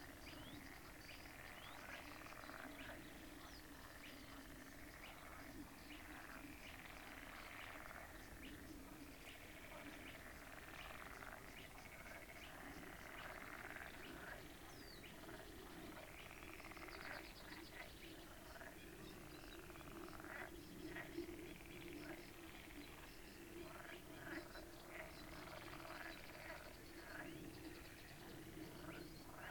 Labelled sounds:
Baillon's Crake (Zapornia pusilla)
- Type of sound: song